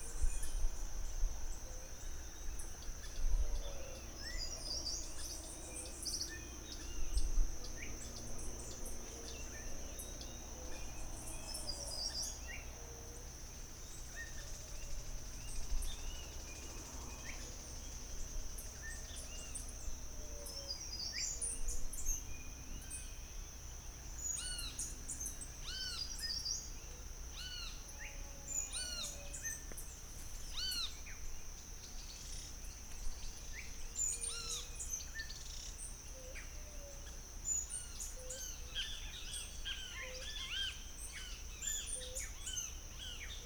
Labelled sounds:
Isthmian Wren (Cantorchilus elutus)